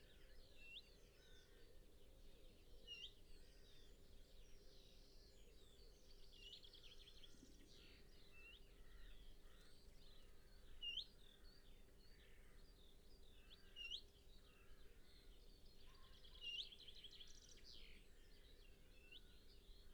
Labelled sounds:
Willow Warbler (Phylloscopus trochilus)